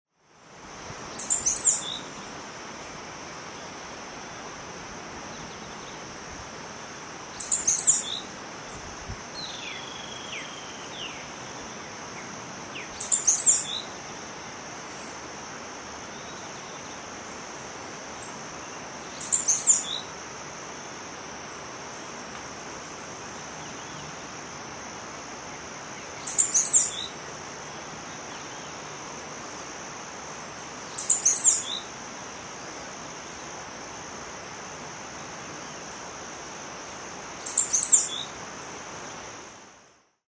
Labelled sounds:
Dull-colored Grassquit (Asemospiza obscura)
- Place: Reserva Natural Cauquitá, Colombia
- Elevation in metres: 1100
- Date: 2022-04-30 08:30